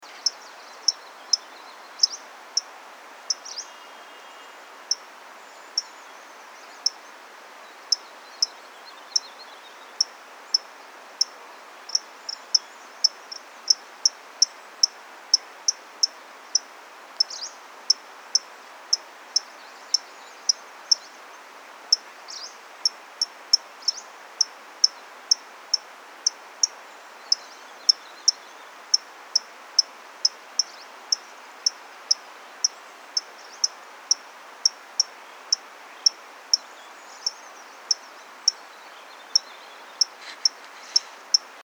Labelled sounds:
Yellow-streaked Warbler (Phylloscopus armandii)
- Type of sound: call
- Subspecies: armandii
- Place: Baxi Forest, nr RuoErGai, Sichuan, China
- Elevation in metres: 3500
- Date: 2013-06-03 07:59
- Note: Scrubby habitat above a stream. Same bird as XC161400